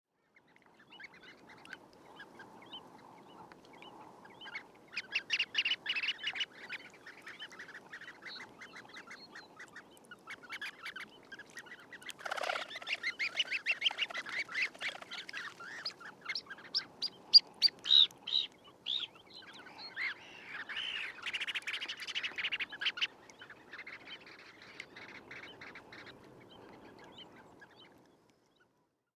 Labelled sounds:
Red Phalarope (Phalaropus fulicarius)
- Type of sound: call, song
- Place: Barrow, North Slope Borough, Alaska, United States
- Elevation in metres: 0
- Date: 2017-06-14 08:36